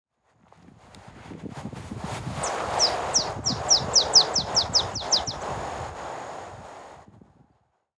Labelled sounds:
Olive Sparrow (Arremonops rufivirgatus)
- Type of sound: song
- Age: adult
- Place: San Benito Wetlands, Cameron County, Texas, United States
- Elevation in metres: 10
- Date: 2022-02-21 7:55
- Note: 'bouncing ball' natural vocalization on a windy morning